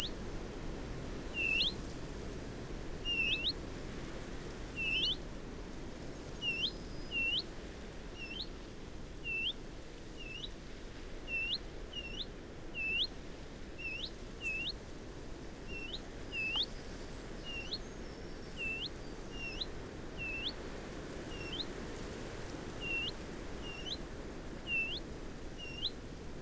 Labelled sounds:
Willow Warbler (Phylloscopus trochilus)
- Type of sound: call
- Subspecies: trochilus
- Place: Ryedale District, (near West Lutton), North Yorkshire, England, United Kingdom
- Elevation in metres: 100
- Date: 2017-06-11